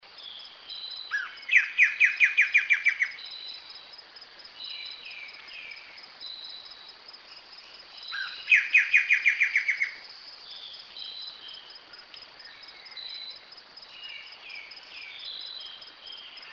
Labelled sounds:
Blackish Antbird (Cercomacroides nigrescens)
- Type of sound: song
- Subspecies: aequatorialis
- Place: Puerto Minero, Cordillera del Cóndor (Zamora Chinchipe), Ecuador
- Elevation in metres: 1400
- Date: 2008-01-15 09:00